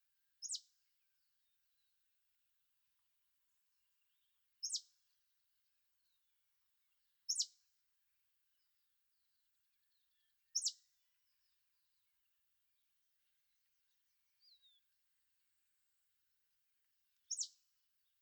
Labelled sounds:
Bridled Sparrow (Peucaea mystacalis)
- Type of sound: song